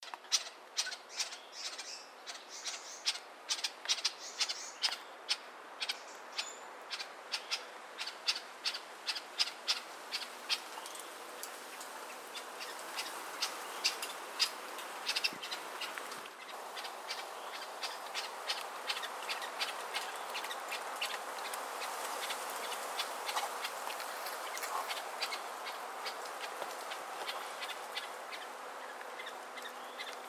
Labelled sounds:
Greater Honeyguide (Indicator indicator)
- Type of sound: guiding call
- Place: Amahlathi Local Municipality, Amatole, Eastern Cape, South Africa
- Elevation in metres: 1000
- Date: 2018-10-08 15:30
- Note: Bird heard calling the chattering guiding call from high up in a tree in the Kologha forest in spring time